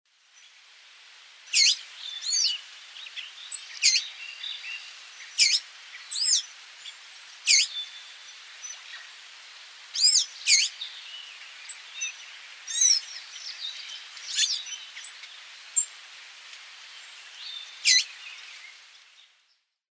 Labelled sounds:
Blue-grey Tanager (Thraupis episcopus)
- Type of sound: call
- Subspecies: coelestis
- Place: Napo: 'Cabañas San Isidro', 1-2 km SW Cosanga, Ecuador
- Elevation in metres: 2050
- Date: 1997-03-04